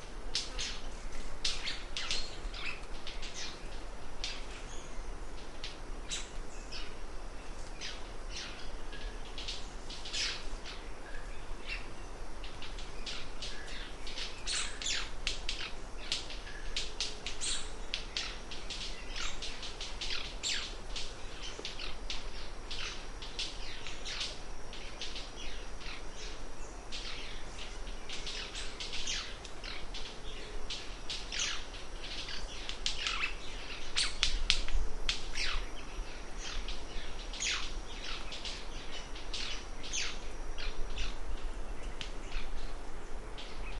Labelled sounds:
White-bearded Manakin (Manacus manacus)
- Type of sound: song